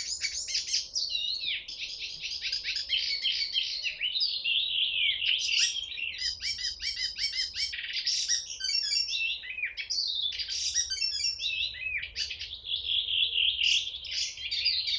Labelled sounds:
Icterine Warbler (Hippolais icterina)
- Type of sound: song